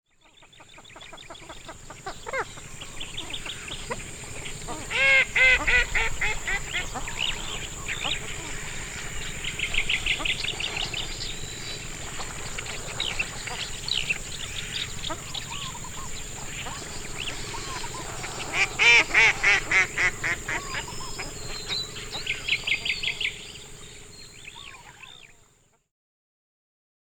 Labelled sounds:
Philippine Duck (Anas luzonica)
- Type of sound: call
- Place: Candaba Marshes, Luzon, Philippines
- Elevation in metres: 50